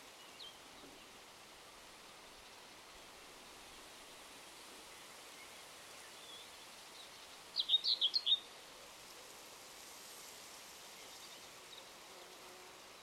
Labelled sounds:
Common Whitethroat (Curruca communis)
- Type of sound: song